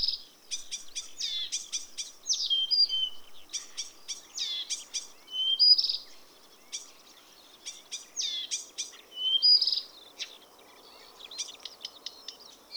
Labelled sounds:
Blyth's Reed Warbler (Acrocephalus dumetorum)